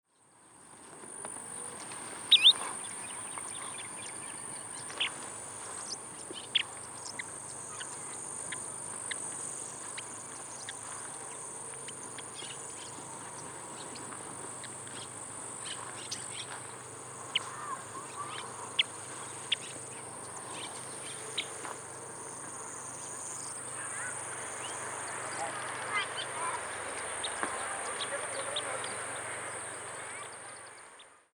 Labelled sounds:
Kittlitz's Plover (Charadrius pecuarius)
- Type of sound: call
- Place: La Mangrove, Toliara, Madagascar
- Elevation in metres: 0
- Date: 2015-11-07 17:13